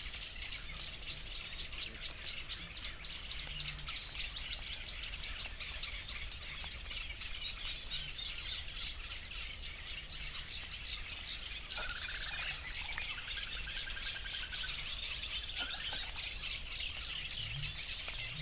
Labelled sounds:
Eurasian Bittern (Botaurus stellaris)
- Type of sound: song